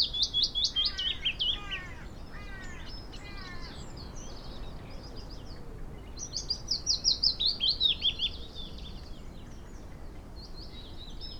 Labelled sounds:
Willow Warbler (Phylloscopus trochilus)
- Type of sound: song